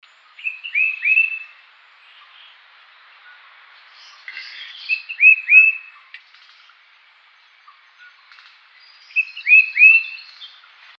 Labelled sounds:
Red-tailed Vanga (Calicalicus madagascariensis)
- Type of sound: song
- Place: Masoala National Park, Madagascar
- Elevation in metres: 20
- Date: 2012-10-27